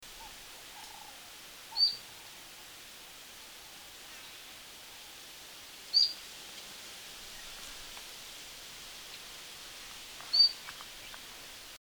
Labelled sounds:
Collared Flycatcher (Ficedula albicollis)
- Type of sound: call
- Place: Liuwa Plains NP, Western Province, Zambia
- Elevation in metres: 1000
- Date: 2022-10-15 17:00
- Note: winter/immature plumage; double wing bar no complete with outer tailfeathers